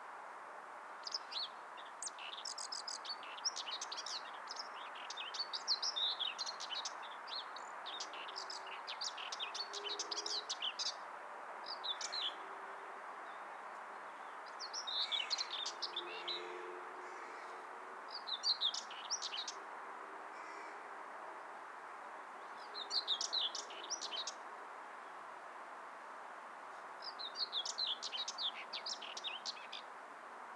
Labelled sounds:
Common Whitethroat (Curruca communis)
- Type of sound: song